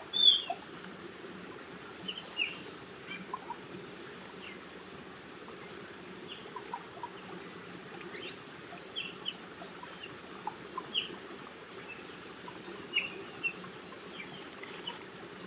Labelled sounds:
Chopi Blackbird (Gnorimopsar chopi)
- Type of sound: song